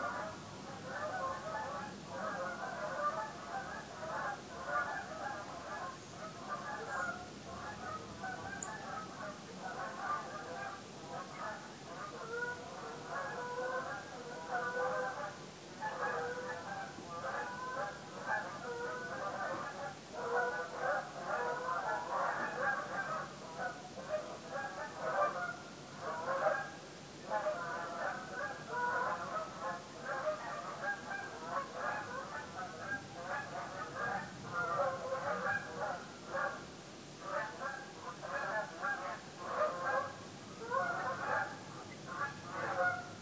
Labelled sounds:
Canada Goose (Branta canadensis)